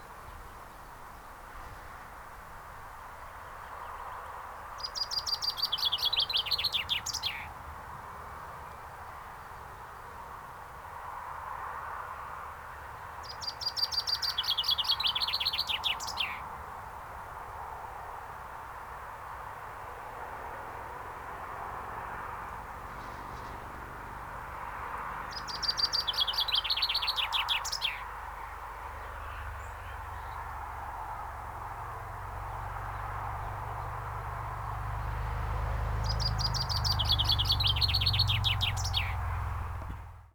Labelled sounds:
Common Chaffinch (Fringilla coelebs)
- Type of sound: song